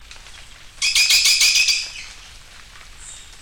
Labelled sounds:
Blue-bellied Parrot (Triclaria malachitacea)
- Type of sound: call
- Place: Ubatuba - Folha Seca road, Sao Paulo, Brazil
- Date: 2004-07-23 08:15
- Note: ID certainty 100%. (Archiv. tape 321 side B track 30 seq. A)